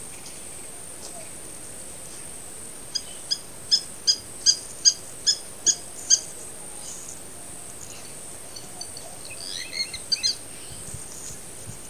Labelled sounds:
Spur-winged Lapwing (Vanellus spinosus)
- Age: adult
- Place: Bank of River Benue (near Jimeta), Adamawa, Nigeria
- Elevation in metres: 150
- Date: 2020-11-30 14:00